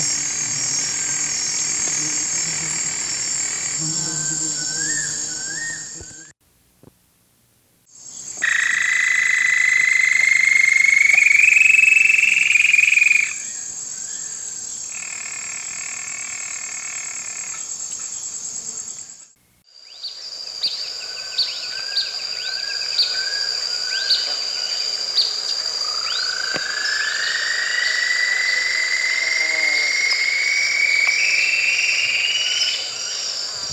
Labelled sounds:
Cinnamon-rumped Foliage-gleaner (Philydor pyrrhodes)